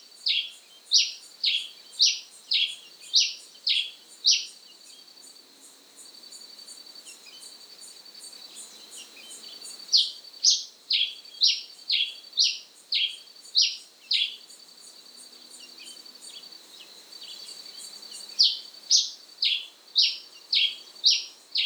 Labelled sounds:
Red Pileated Finch (Coryphospingus cucullatus)
- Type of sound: dawn song